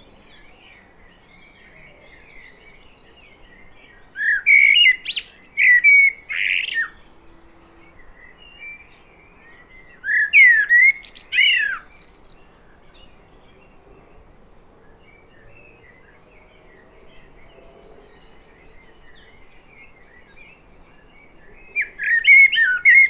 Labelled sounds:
Common Blackbird (Turdus merula)
- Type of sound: song